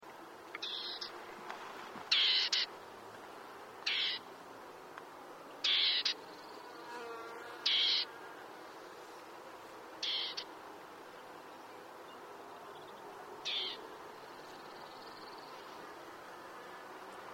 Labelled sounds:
Dartford Warbler (Curruca undata)
- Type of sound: call
- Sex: male
- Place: L'Anoia (near Montserrat Parc), Barcelona, Catalunya, Spain
- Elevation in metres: 600
- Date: 2017-04-02 13:00